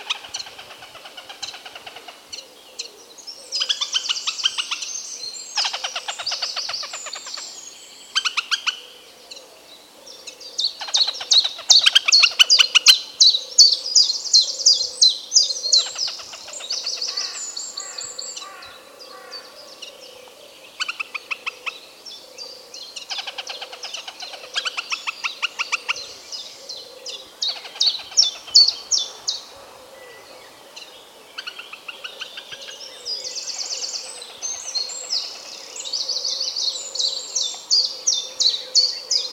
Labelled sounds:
Hen Harrier (Circus cyaneus)
- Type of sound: alarm call